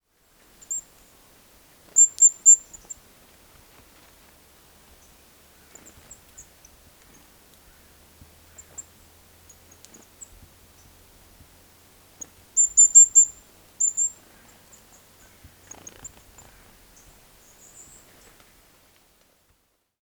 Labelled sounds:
Common Firecrest (Regulus ignicapilla)
- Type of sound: call
- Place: Milhars, Tarn, Occitanie, France
- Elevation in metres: 320
- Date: 2016-11-27 17:20